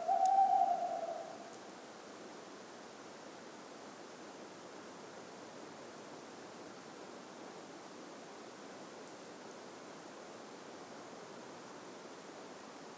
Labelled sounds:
Tawny Owl (Strix aluco)
- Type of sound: song